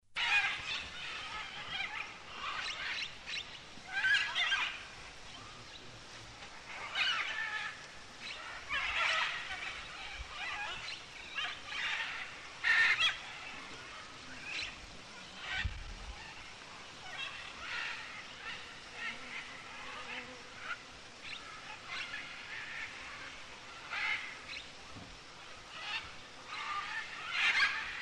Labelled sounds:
Red-and-green Macaw (Ara chloropterus)
- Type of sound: call
- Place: nr Cocha Camungo, Blanquillo, Madre de Dios, Peru
- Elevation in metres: 250
- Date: 2005-11-01 10:00
- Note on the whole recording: birds at the Blacnquillo clay lick